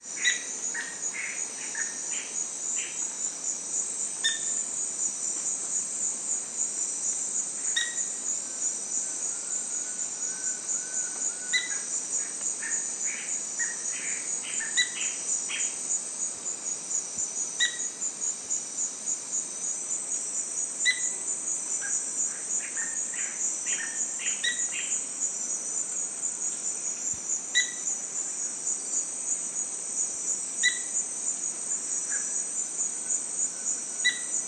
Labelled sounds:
Boat-billed Tody-Tyrant (Hemitriccus josephinae)
- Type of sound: call
- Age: adult
- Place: Porto Alegre camp -- Biological Dynamics of Forest Fragments Project, Brazil
- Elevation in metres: 130
- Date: 2018-07-06 11:15